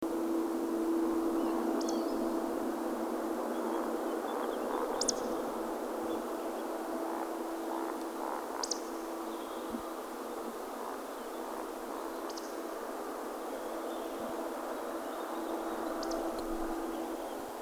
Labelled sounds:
Eurasian Woodcock (Scolopax rusticola)
- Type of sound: song
- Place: Sherwood Forest, United Kingdom
- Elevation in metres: 70
- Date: 2009-05-30 21:30
- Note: Roding